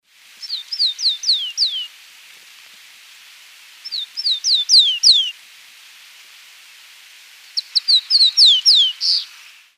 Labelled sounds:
Rufous-collared Sparrow (Zonotrichia capensis)
- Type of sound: song
- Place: Cuesta de Los Terneros, San Rafael, Mendoza, Argentina
- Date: 2004-02-13